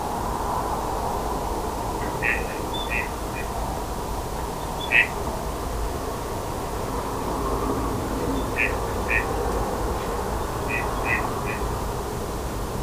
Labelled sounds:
Gadwall (Mareca strepera)
- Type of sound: nocturnal flight call
- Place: Neu Wulmstorf (Harburg, Niedersachsen), Germany
- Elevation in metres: 10
- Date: 2022-03-10 00:01